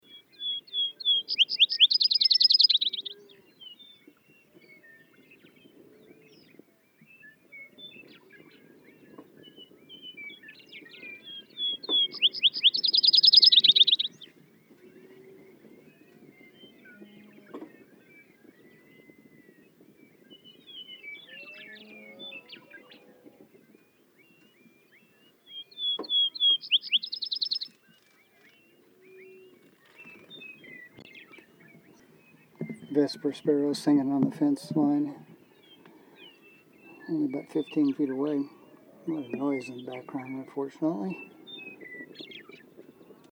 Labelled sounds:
Vesper Sparrow (Pooecetes gramineus)
- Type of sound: song
- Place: Judith Gap, Wheatland County, Montana, United States
- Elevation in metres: 1500
- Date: 2015-06-09 07:07